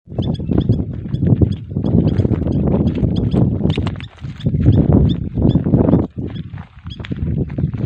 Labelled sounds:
Spur-winged Lapwing (Vanellus spinosus)
- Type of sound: call
- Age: adult
- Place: Nyumba ya mungu dam, Mwanga, Kilimanjaro Region, Tanzania
- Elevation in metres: 700
- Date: 2020-10-17 13:34
- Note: bird seen near the show foraging